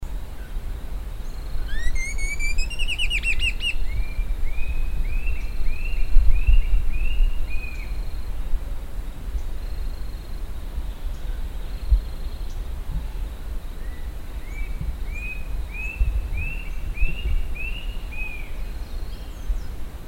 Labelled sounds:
Green-backed Becard (Pachyramphus viridis)
- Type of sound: song
- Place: APA Capivari Monos, São Paulo, SP, Brazil
- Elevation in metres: 700
- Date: 2010-09-20 06:00